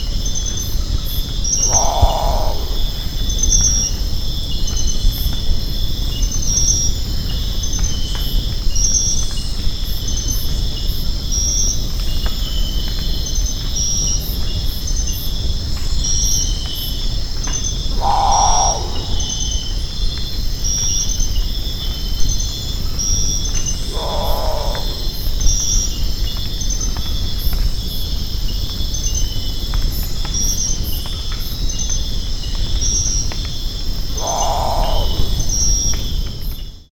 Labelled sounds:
Great Potoo (Nyctibius grandis)
- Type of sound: song?